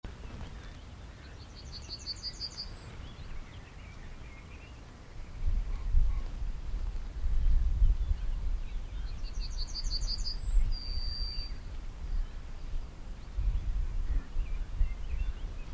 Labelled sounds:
Yellowhammer (Emberiza citrinella)
- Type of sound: song
- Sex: male
- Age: adult
- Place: Dillingen a.d. Donau (near Gundelfingen an der Donau), Schwaben, Bayern, Germany
- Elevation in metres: 440
- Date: 2021-07-10 8:28
- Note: habitat meadow, shrubbery recording device Sony PCM A10 no filtering